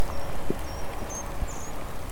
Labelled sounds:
Short-toed Treecreeper (Certhia brachydactyla)
- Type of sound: song
- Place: Alt Camp (near El Pla de Santa Maria), Tarragona, Catalunya, Spain
- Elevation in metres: 320
- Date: 2020-09-09 11:00